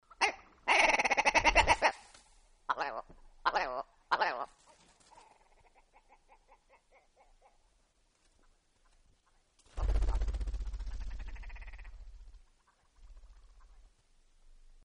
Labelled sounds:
Willow Ptarmigan (Lagopus lagopus)
- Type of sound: call, wingbeats
- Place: Tanada Lake, Wrangell - St. Elias National Park, Alaska, United States
- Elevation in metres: 902
- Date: 2015-04-06 05:24
- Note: Site was located in an open White Spruce stand near a tussock wetland area. Snow and ice likely persisted at the site through mid-April